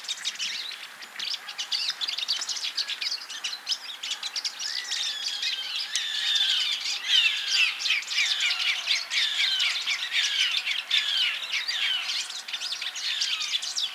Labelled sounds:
Black-chinned Siskin (Spinus barbatus)